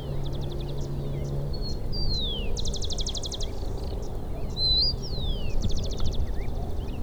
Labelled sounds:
Curve-billed Tinamou (Nothoprocta curvirostris)
- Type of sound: song
- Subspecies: curvirostris
- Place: San Antonio (near Quito), Metropolitan District of Quito, Pichincha, Ecuador
- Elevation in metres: 2800
- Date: 2023-05-18 17:25